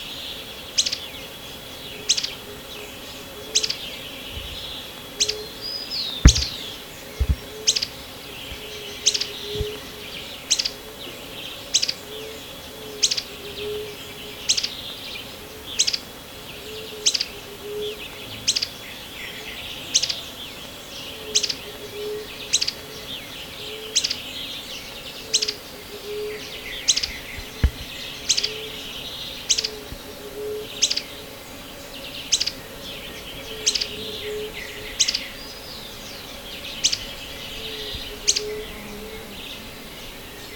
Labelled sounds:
White-throated Tyrannulet (Mecocerculus leucophrys)
- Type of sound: dawn song